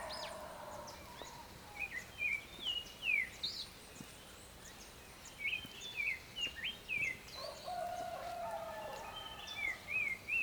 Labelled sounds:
Great Thrush (Turdus fuscater)
- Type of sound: song